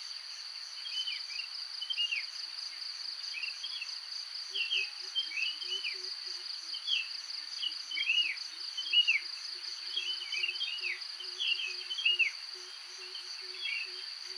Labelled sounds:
Sooty-headed Bulbul (Pycnonotus aurigaster)
- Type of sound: song